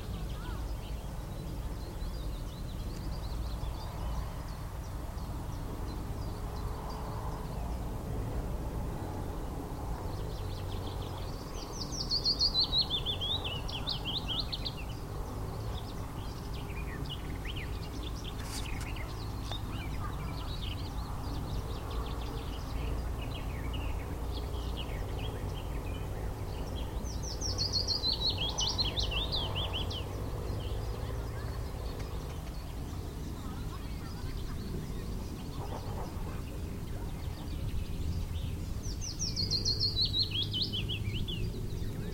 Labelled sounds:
Willow Warbler (Phylloscopus trochilus)
- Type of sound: song